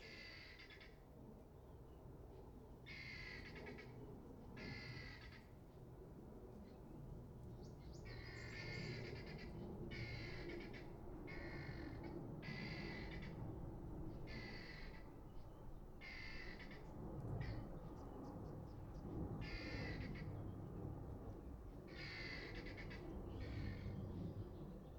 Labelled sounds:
Helmeted Guineafowl (Numida meleagris)
- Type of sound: alarm call